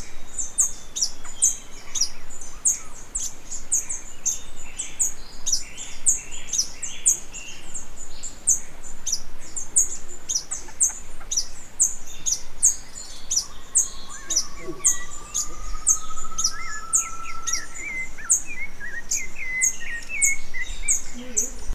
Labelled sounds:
Green-crowned Plovercrest (Stephanoxis lalandi)
- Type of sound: song